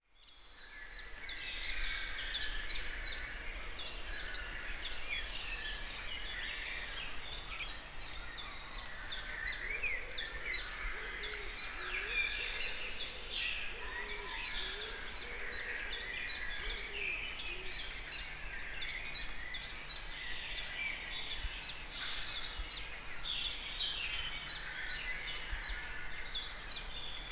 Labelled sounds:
Eurasian Treecreeper (Certhia familiaris)
- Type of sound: begging call, call
- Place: Northaw, Herts, United Kingdom
- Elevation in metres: 120
- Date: 2023-05-28 06:28